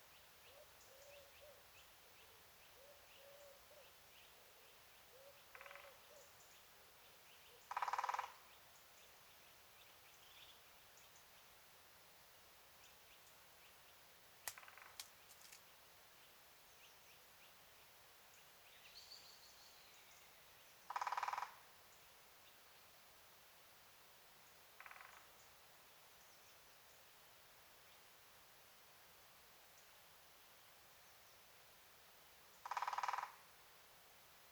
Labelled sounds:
Great Spotted Woodpecker (Dendrocopos major)